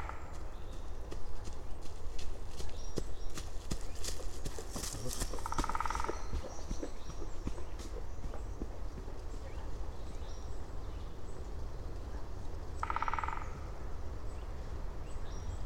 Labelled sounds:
Great Spotted Woodpecker (Dendrocopos major)
- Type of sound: drumming